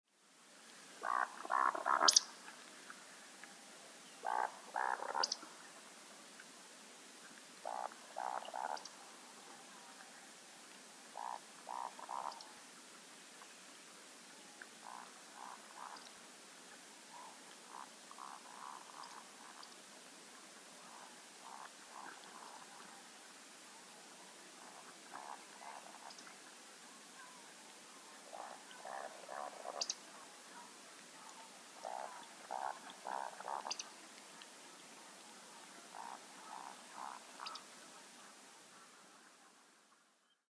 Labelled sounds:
Eurasian Woodcock (Scolopax rusticola)
- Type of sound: flight call, song
- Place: Lümanda vald, Saaremaa, Estonia
- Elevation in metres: 0
- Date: 2017-05-07 03:45
- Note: Amplified. Recorded from webcam Beaver (Kobras), Lümanda vald, Saaremaa, Estonia